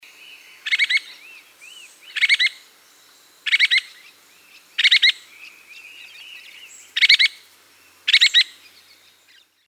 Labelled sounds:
Yellow-fronted Woodpecker (Melanerpes flavifrons)
- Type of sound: song
- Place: Intervales State Park. Carmo road, Brazil
- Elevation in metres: 800
- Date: 2003-02-12 06:59
- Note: Humid forest. 3-4 birds